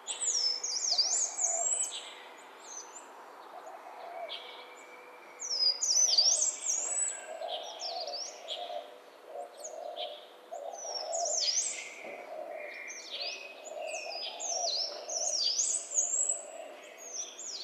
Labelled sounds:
Yellow-browed Warbler (Phylloscopus inornatus)